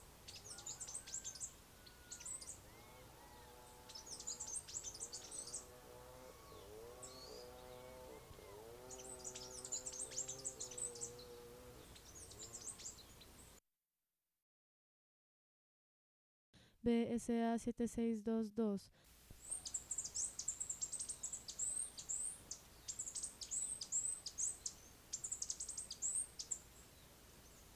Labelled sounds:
Blue-backed Conebill (Conirostrum sitticolor)